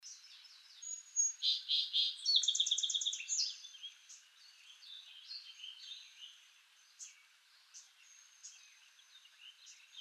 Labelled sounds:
Song Sparrow (Melospiza melodia)
- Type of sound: song
- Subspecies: montana
- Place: Kingston Canyon, Toiyabe Range, Nevada, United States
- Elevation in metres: 2100
- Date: 2018-06-06 05:43